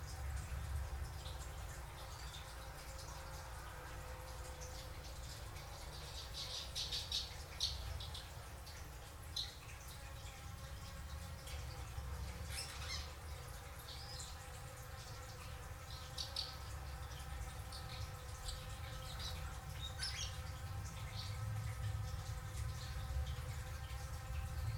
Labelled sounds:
Eurasian Crag Martin (Ptyonoprogne rupestris)